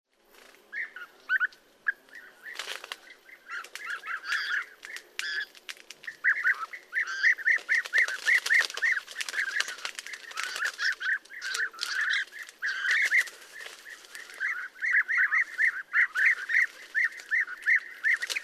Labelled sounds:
European Bee-eater (Merops apiaster)
- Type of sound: nocturnal flight call
- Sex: female, male
- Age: adult, juvenile
- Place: Bács-Kiskun, Hungary
- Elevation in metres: 110
- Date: 2020-08-12 20:00
- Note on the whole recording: About 80 birds on night roosting